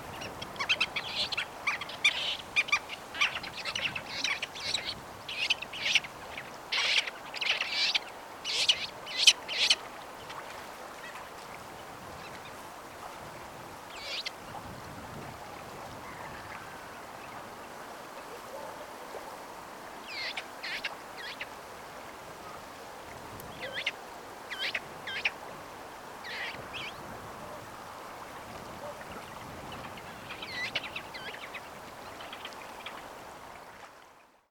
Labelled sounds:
Ruddy Turnstone (Arenaria interpres)